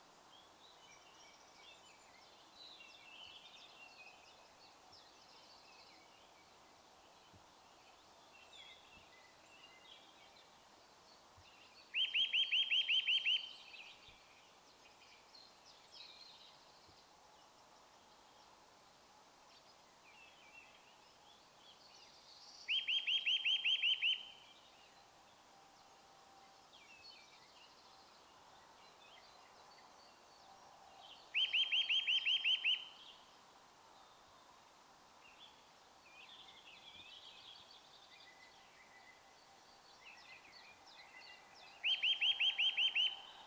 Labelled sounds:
Eurasian Nuthatch (Sitta europaea)